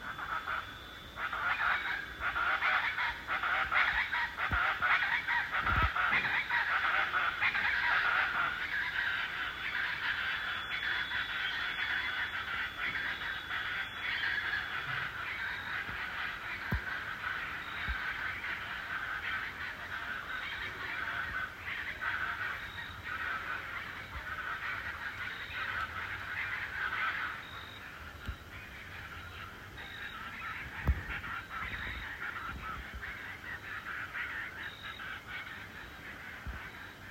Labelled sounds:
Chaco Chachalaca (Ortalis canicollis)
- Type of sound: song
- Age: adult
- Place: Com Indig Campo Alegre-Aldea 8, Mariscal José Félix Estigarribia, Boquerón, Paraguay
- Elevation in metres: 130
- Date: 2023-07-02 06:00